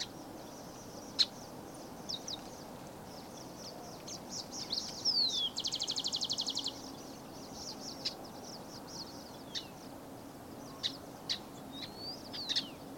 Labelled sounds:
Yellow-hooded Blackbird (Chrysomus icterocephalus)